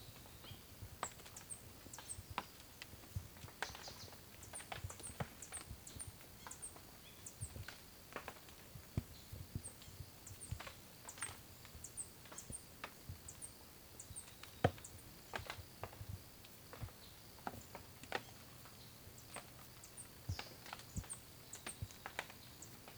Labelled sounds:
Versicolored Emerald (Chrysuronia versicolor)
- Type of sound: song
- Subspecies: versicolor
- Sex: male
- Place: Corupá, Santa Catarina, Brazil
- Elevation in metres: 480
- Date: 2018-10-06 10:00